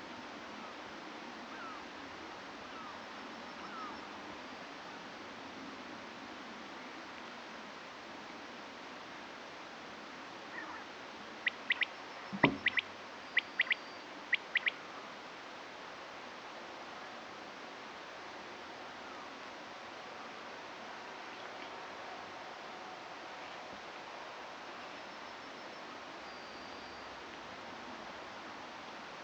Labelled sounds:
Common Quail (Coturnix coturnix)
- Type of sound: song